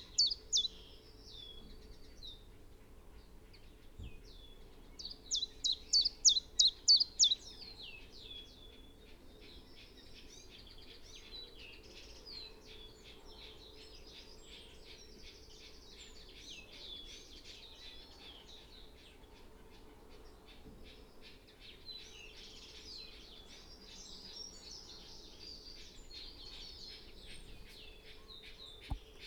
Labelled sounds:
Common Chiffchaff (Phylloscopus collybita)
- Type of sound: song